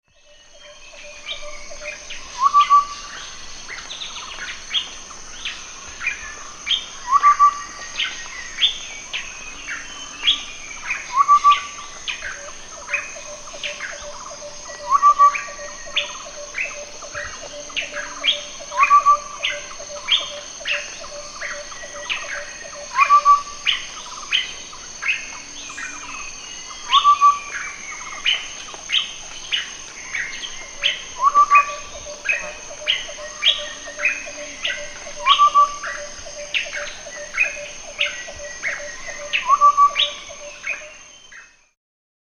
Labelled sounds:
Sunda Scimitar Babbler (Pomatorhinus bornensis)
- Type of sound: song
- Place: Borneo Rainforest Lodge, Sabah, Borneo, Malaysia
- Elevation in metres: 240